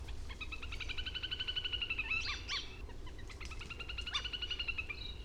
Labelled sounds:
Little Grebe (Tachybaptus ruficollis)
- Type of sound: song
- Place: Lindevad, Skänninge. Mjölby Municipality, Östergötlands län, Sweden
- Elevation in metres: 80
- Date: 2021-05-28 23:00